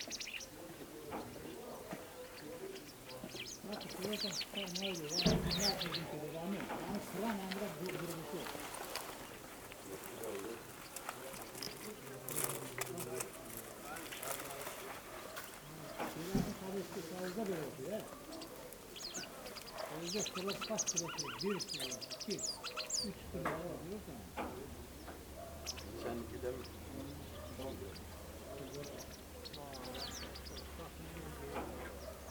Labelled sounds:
White Wagtail (Motacilla alba)